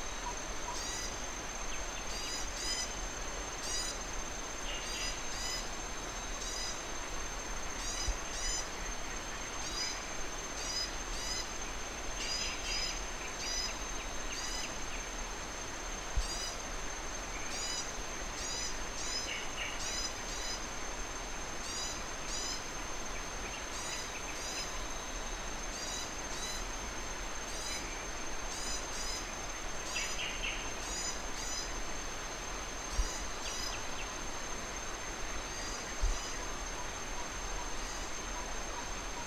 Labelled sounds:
Grey-backed Camaroptera (Camaroptera brevicaudata)
- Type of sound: call